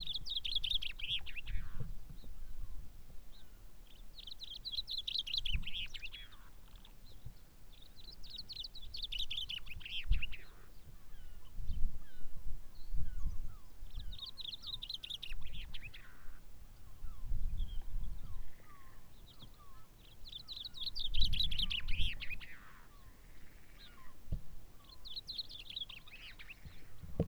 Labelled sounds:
Common Chaffinch (Fringilla coelebs)
- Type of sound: song
- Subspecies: moreletti
- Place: Pico Gaspar, Angra do Heroísmo, Azores, Portugal
- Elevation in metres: 550
- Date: 2023-04-12 12:11